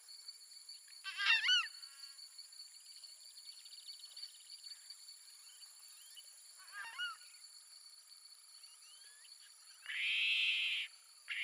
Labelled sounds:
Black-capped Donacobius (Donacobius atricapilla)